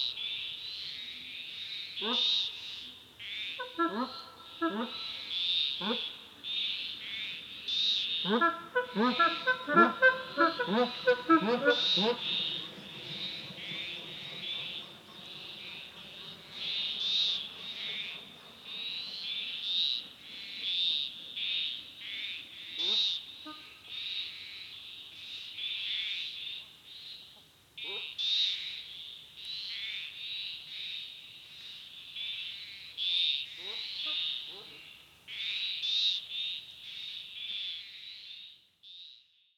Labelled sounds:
Magpie Goose (Anseranas semipalmata)
- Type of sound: flight call
- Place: Gilgai Wetland, Pilliga, New South Wales, Australia
- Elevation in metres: 220
- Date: 2020-06-27 22:30
- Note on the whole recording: Flying overhead at night